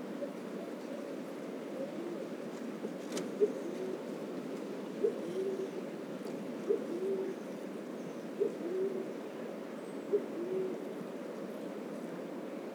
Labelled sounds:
Band-tailed Pigeon (Patagioenas fasciata)
- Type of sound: song